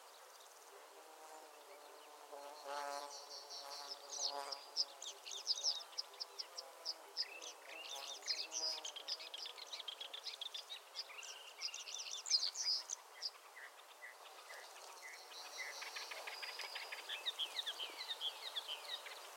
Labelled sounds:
Blyth's Pipit (Anthus godlewskii)
- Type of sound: song